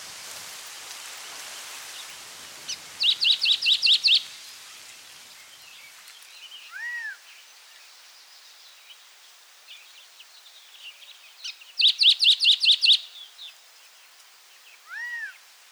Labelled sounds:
Canyon Towhee (Melozone fusca)
- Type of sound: song